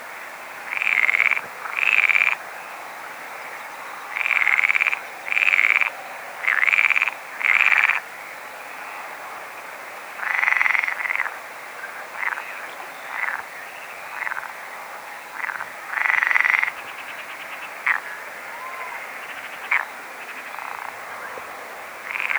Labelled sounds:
Iberian Green Frog (Pelophylax perezi)
- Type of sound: advertisement call
- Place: Lansargues, Hérault, Occitanie, France
- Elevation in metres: 0
- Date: 2017-05-03 22:00